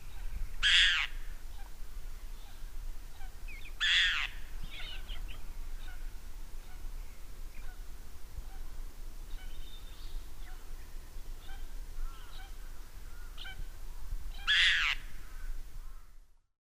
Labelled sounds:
Apostlebird (Struthidea cinerea)
- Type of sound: call